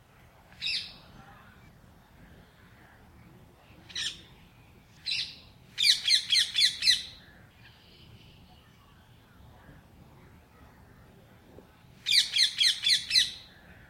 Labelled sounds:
Rose-ringed Parakeet (Psittacula krameri)
- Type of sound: call
- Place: Jarar, Agra, Uttar Pradesh, India
- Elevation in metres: 160
- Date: 2015-12-05 09:00